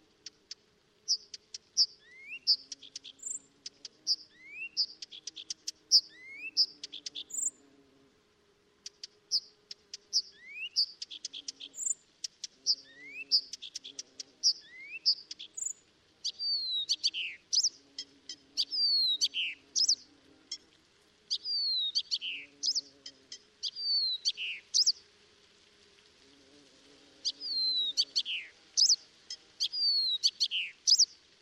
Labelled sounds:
Blyth's Reed Warbler (Acrocephalus dumetorum)
- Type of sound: song